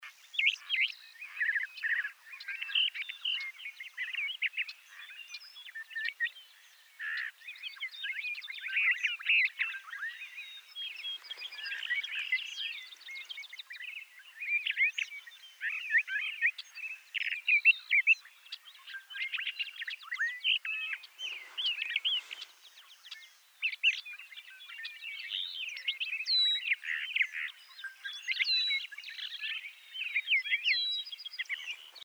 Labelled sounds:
Brown Thrasher (Toxostoma rufum)
- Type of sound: song
- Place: Old Post No. 43 (near Fir Mountain), Division No. 3, Saskatchewan, Canada
- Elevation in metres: 850
- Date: 2014-06-08 05:56